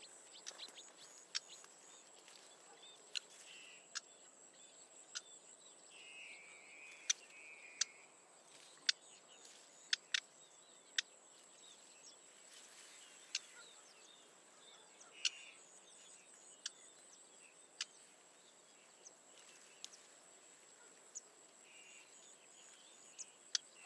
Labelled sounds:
Black-browed Reed Warbler (Acrocephalus bistrigiceps)
- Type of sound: call